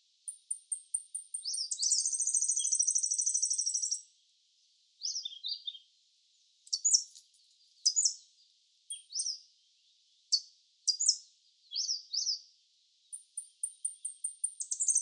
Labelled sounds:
Gansu Leaf Warbler (Phylloscopus kansuensis)
- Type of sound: song